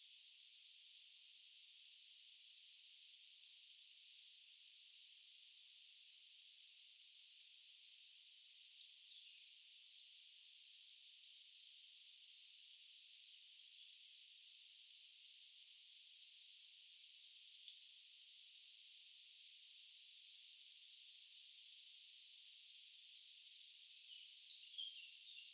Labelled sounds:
European Robin (Erithacus rubecula)
- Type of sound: call